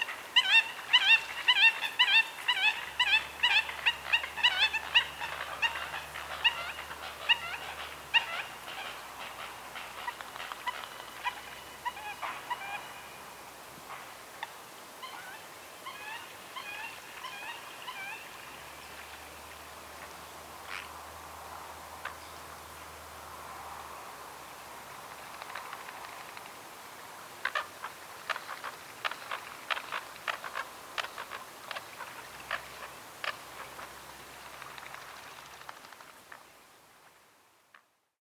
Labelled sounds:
American Coot (Fulica americana)
- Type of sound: call